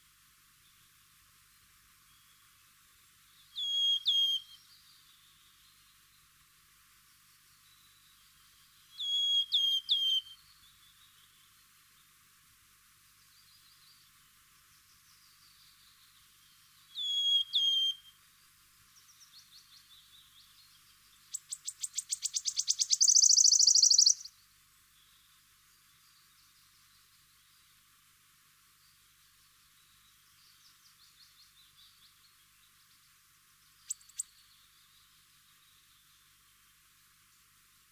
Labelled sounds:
Wood Warbler (Phylloscopus sibilatrix)